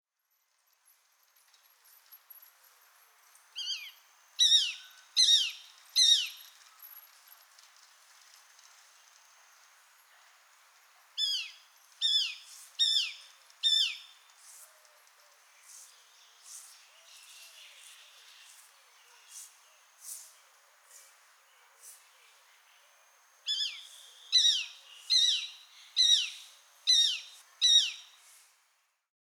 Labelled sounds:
Shikra (Accipiter badius)
- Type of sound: call
- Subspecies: cenchroides
- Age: adult
- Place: Botanical garden (near Dushanbe), Districts of Republican Subordination, Tajikistan
- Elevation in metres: 900
- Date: 2022-06-13 09:00